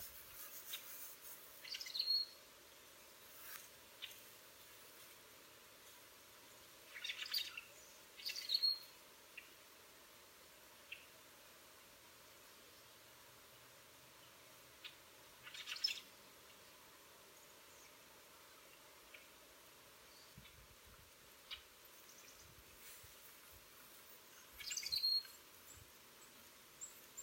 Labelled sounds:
Rusty Blackbird (Euphagus carolinus)
- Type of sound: call, song
- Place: Massachusetts (near Lynnfield), Essex County, Massachusetts, United States
- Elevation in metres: 20
- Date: 2018-02-12 16:32
- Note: Six Rusty Blackbirds initially foraging near flooded marsh edge to an open wooded area. The Rusties retreated to the top of an Oak Tree when they noticed my presence. It appeared that only one Rusty started singing in the tree - the source of this audio recording. Recorded with iPhone and cleaned in Audacity. About 30 minutes before sunset